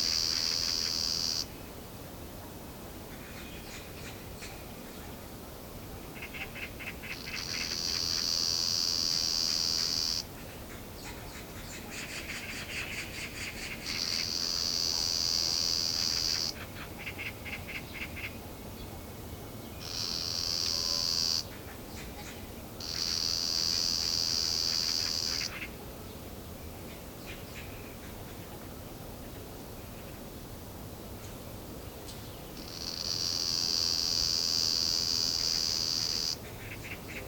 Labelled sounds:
Chinese Bush Warbler (Locustella tacsanowskia)
- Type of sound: song